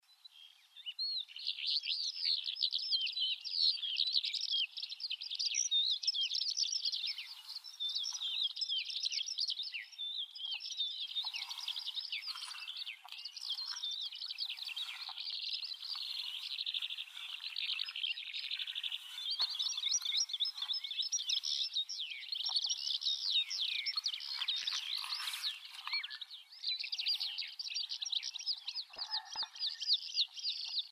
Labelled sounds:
Calandra Lark (Melanocorypha calandra)
- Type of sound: song
- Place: Nr Santa Marta de Magasca, Spain
- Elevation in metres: 450
- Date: 2012-04-29 11:00